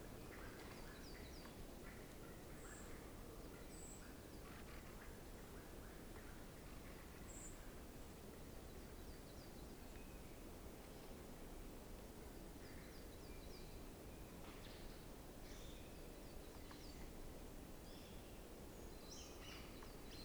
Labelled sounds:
Black Woodpecker (Dryocopus martius)